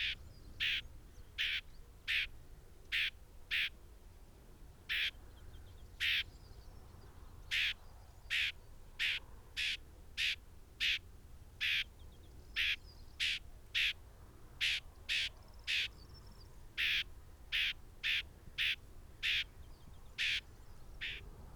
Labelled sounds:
Common Whitethroat (Curruca communis)
- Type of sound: call